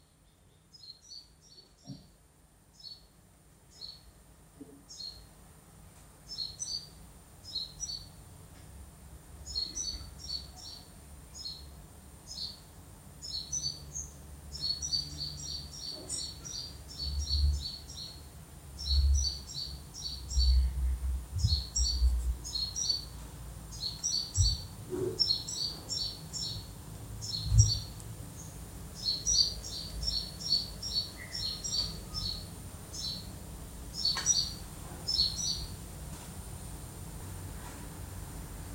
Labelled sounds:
Olive-backed Sunbird (Cinnyris jugularis)
- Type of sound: call
- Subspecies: ornatus
- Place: Stapok area of Batu Kawa, Bahagian Kuching, Sarawak, Malaysia
- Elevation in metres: 20
- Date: 2018-10-14 10:29
- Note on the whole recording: Initially I thought that this sound belonged to some Eurasian tree sparrows foraging in a small tree, however, I realized that they left shortly and that call continued,and it would be after the recording that I saw a male sunbird flew off, did I realise that this call belonged to the sunbird. Thus it is more likely that this call was made by the sunbird. The recording was only amplified to make it louder and more audible